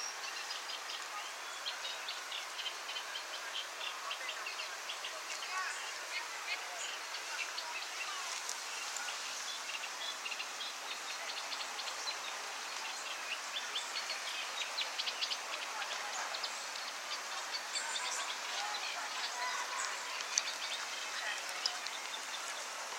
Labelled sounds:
Eurasian Reed Warbler (Acrocephalus scirpaceus)
- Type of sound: song